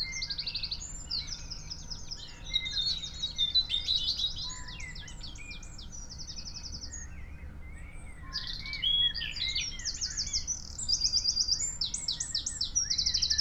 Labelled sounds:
Eurasian Wren (Troglodytes troglodytes)
- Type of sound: song